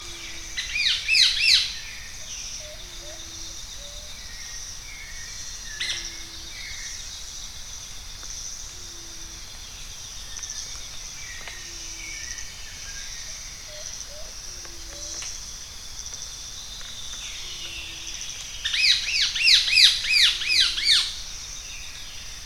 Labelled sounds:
White-collared Foliage-gleaner (Anabazenops fuscus)
- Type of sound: call
- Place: Boa Nova humid area, Bahia, Brazil
- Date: 2004-02-06 05:30
- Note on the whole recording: ID certainty 100%. (Archiv. tape 308 side B track 11 seq. A)